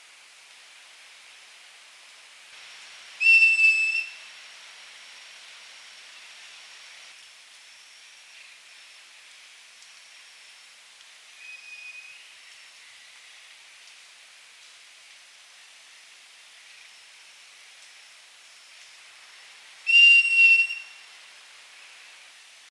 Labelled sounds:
Brown-winged Schiffornis (Schiffornis turdina)
- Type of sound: begging call